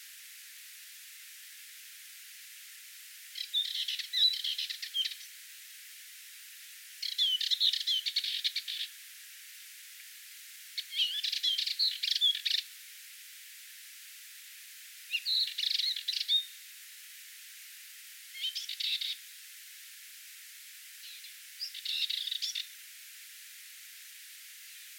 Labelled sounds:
Dartford Warbler (Curruca undata)
- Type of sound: song